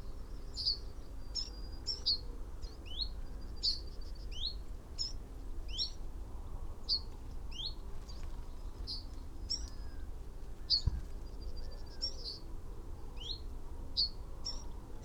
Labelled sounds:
Common Chiffchaff (Phylloscopus collybita)